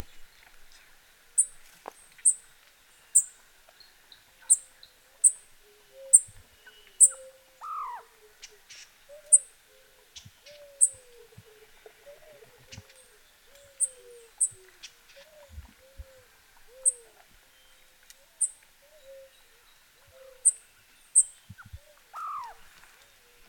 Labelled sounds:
White-winged Warbler (Xenoligea montana)
- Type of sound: call
- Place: Zapotén, Independencia, Dominican Republic
- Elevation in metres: 1400
- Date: 2012-03-19